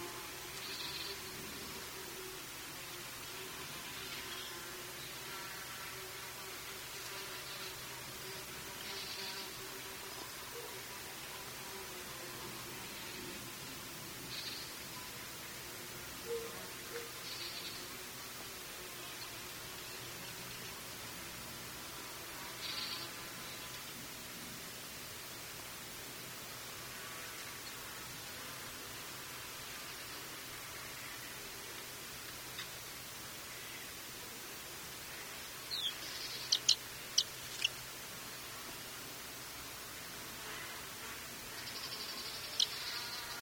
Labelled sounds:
Eurasian Crag Martin (Ptyonoprogne rupestris)
- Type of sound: flight call